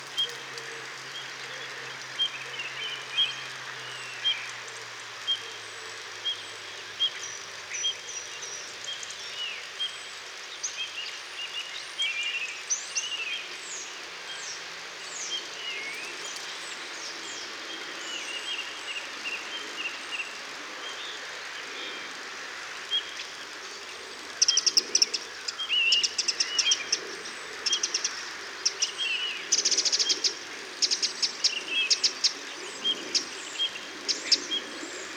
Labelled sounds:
Eurasian Bullfinch (Pyrrhula pyrrhula)
- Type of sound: call
- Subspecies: europaea
- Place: Herblay, Val-d'Oise, Île-de-France, France
- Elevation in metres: 20
- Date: 2020-01-11 08:30